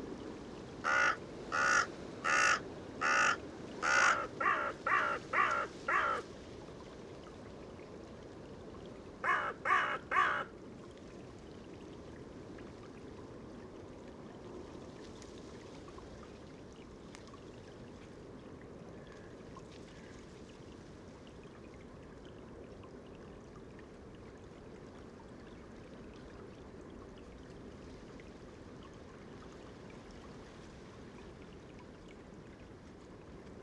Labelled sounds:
Hooded Crow (Corvus cornix)